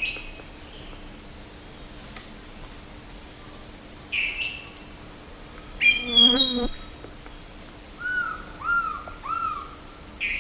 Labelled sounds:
Lawrence's Thrush (Turdus lawrencii)